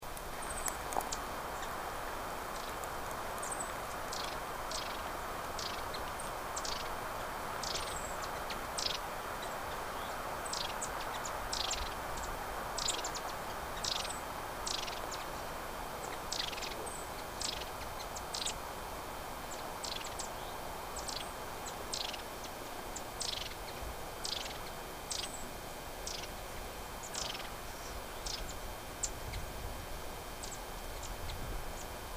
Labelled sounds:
Burmese Bushtit (Aegithalos sharpei)
- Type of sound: call
- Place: Mount Victoria, Myanmar
- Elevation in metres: 2650
- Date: 2011-01-15 11:00
- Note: This taxon is 'Burmese Tit'